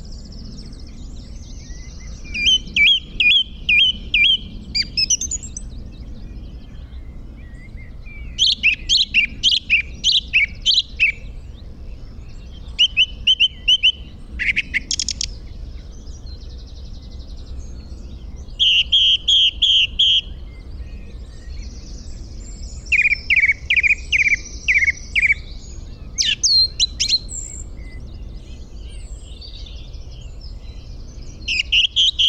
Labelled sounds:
Song Thrush (Turdus philomelos)
- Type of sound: song